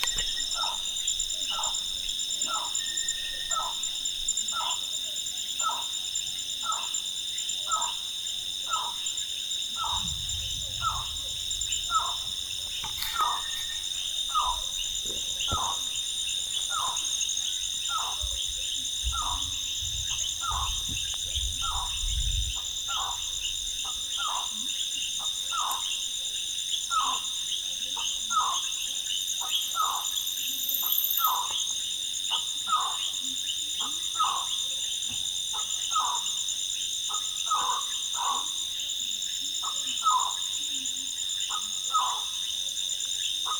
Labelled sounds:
Cebu Hawk-Owl (Ninox rumseyi)
- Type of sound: masl approx call
- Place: Nug As Alcoy Cebu, Philippines
- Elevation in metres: 150
- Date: 2018-06-01 19:00